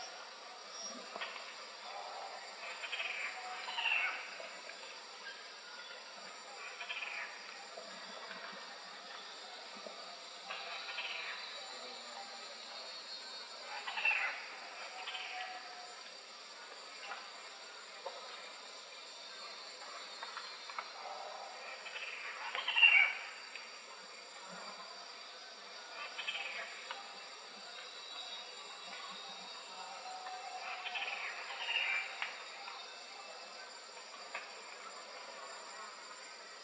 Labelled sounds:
Squirrel Cuckoo (Piaya cayana)
- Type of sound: call